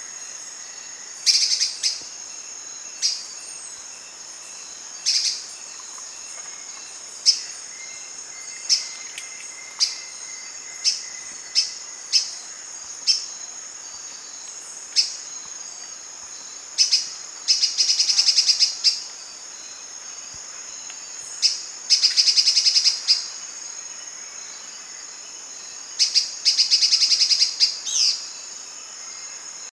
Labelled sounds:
Tawny-faced Gnatwren (Microbates cinereiventris)
- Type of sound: call